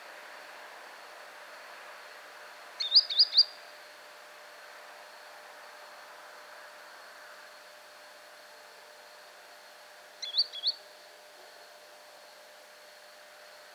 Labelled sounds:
Green Sandpiper (Tringa ochropus)
- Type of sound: flight call, nocturnal flight call
- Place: Aljarafe (near Sanlúcar la Mayor), Sevilla, Andalucía, Spain
- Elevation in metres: 140
- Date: 2024-03-13 00:40
- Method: in the hand